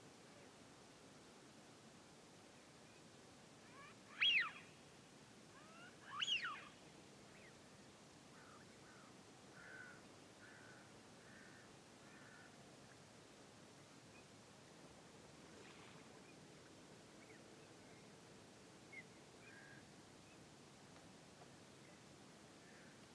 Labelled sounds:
Eurasian Wigeon (Mareca penelope)
- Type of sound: call